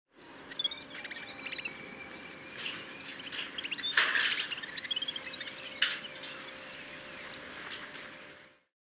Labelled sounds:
Ethiopian Siskin (Serinus nigriceps)
- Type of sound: song
- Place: Gefersa reservoir, Addis Ababa, Ethiopia
- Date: 2015-11-29 14:00